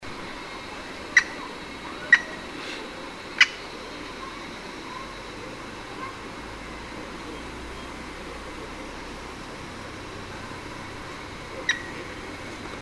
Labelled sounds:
Grey-headed Woodpecker (Picus canus)
- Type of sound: call
- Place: Jim Corbett National Park, Pauri Garhwal, Uttarakhand, India
- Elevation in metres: 400
- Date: 2012-11-07 06:00